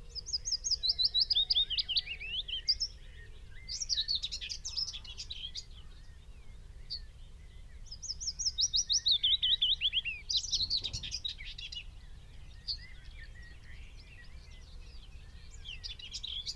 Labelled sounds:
Willow Warbler (Phylloscopus trochilus)
- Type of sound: song